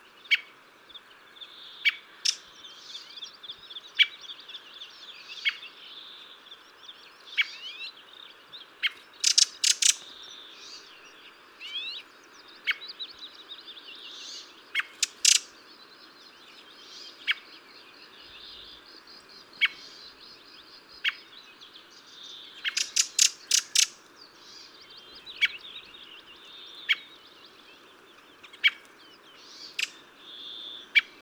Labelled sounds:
Redwing (Turdus iliacus)